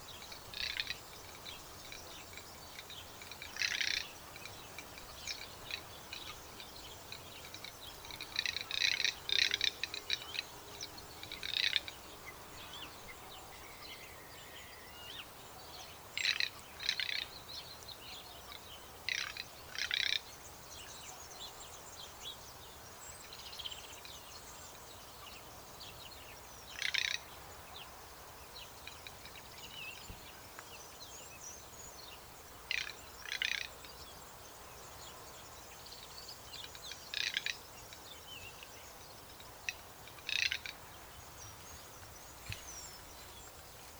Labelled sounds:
Garganey (Spatula querquedula)
- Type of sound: call